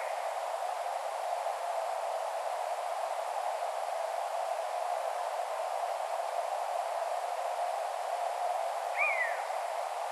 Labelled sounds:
Common Buzzard (Buteo buteo)